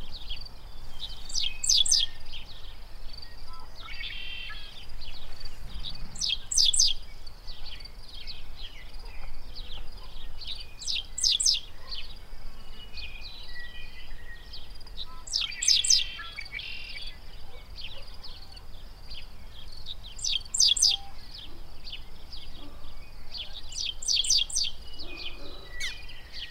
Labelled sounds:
Dickcissel (Spiza americana)
- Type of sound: song